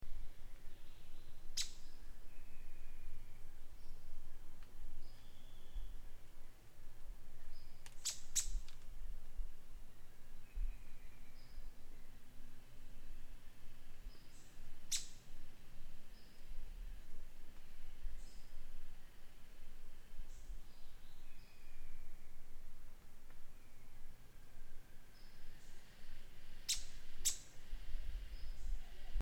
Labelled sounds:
Chestnut-crowned Gnateater (Conopophaga castaneiceps)
- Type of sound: call
- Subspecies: castaneiceps
- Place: Wildsumaco, 5km NW Guagua Sumaco, Napo, Ecuador
- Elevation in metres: 1400
- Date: 2009-09-01 08:14